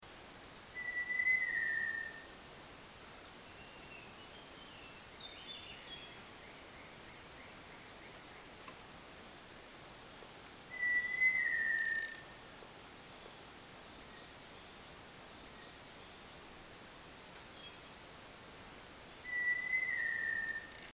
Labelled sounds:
Little Tinamou (Crypturellus soui)
- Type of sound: song
- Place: Nagatac, Magallanes, San Ramón, Provincia de Alajuela, Costa Rica
- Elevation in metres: 700
- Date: 2018-05-01 07:00